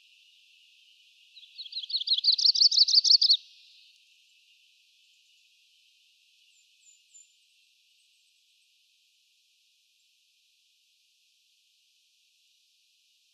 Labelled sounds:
Audubon's Warbler (Setophaga auduboni)
- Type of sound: song